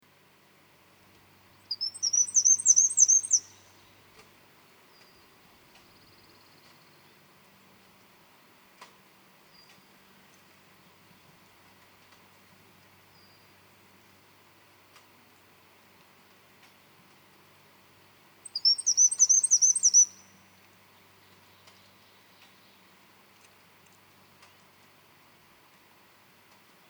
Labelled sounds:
Black-and-white Warbler (Mniotilta varia)
- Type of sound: song
- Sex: male
- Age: adult
- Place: Lancy Brook Wetlands Brookline / Mason, Hillsborough County, New Hampshire, United States
- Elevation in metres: 110
- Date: 2020-05-06 12:30